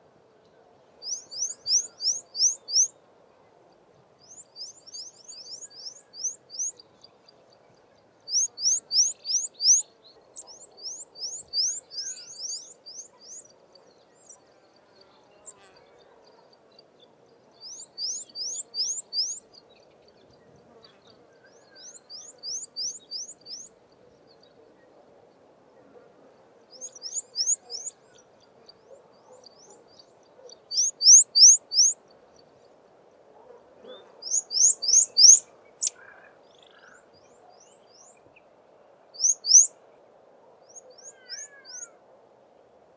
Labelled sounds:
Cape Penduline Tit (Anthoscopus minutus)
- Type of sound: song
- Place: Makana Local Municipality (near Makhanda), Sarah Baartman District Municipality, Eastern Cape, South Africa
- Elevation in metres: 650
- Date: 2022-11-12 08:00